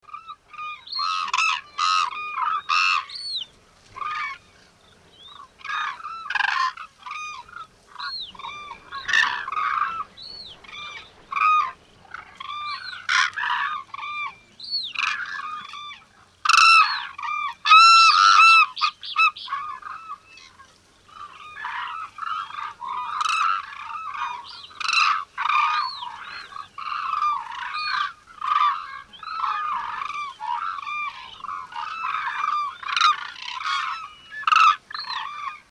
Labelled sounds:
Hooded Crane (Grus monacha)
- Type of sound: call
- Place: Arasaki Crane Center, Kagoshima Prefecture, Japan
- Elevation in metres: 0
- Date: 2013-12-20 15:30
- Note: natural vocalizations; calls from a flock of ten or so birds perched in an open field. Most of the calls in this cut are from adult birds, but there are a few high-pitched calls from immature birds as well